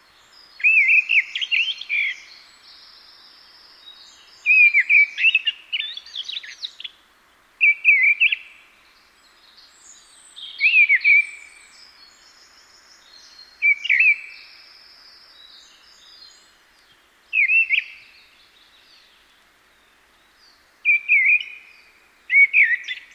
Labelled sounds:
Mistle Thrush (Turdus viscivorus)
- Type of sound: song